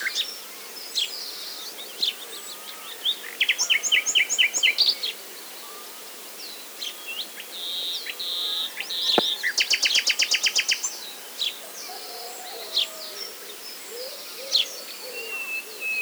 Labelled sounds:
Common Nightingale (Luscinia megarhynchos)
- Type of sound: song